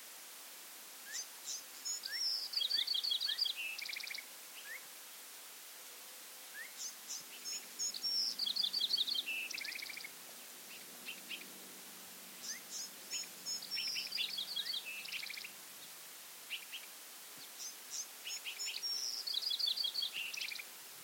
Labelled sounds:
Bewick's Wren (Thryomanes bewickii)